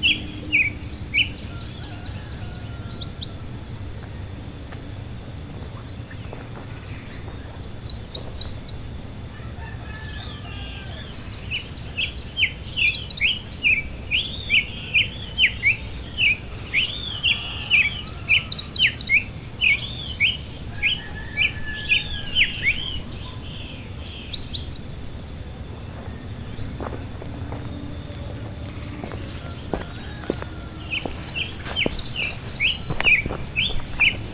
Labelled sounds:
Slate-throated Whitestart (Myioborus miniatus)
- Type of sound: song